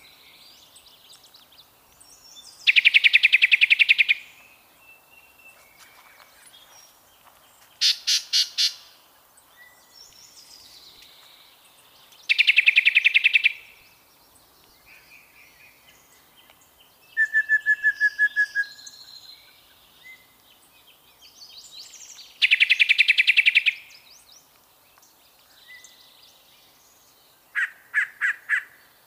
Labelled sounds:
Yellow-breasted Chat (Icteria virens)
- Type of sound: song